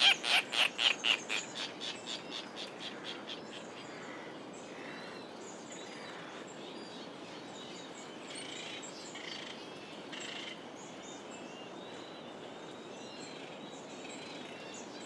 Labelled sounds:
White Tern (Gygis alba)
- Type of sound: call